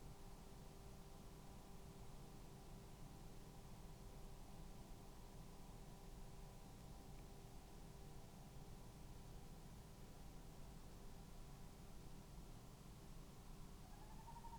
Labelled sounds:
Tawny Owl (Strix aluco)